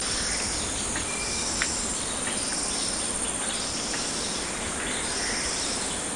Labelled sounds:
African Finfoot (Podica senegalensis)
- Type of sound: call
- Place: Parc National du Banco, Ivory Coast
- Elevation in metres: 30
- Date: 2016-09-18 10:30